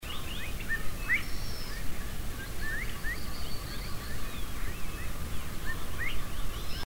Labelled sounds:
Crested Bobwhite (Colinus cristatus)
- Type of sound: song
- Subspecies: cristatus
- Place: Sabana Grande (aprox 20 km al W de la ciudad de Riohacha), Municipio Riohacha, La Guajira, Colombia
- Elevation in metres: 3
- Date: 2000-11-01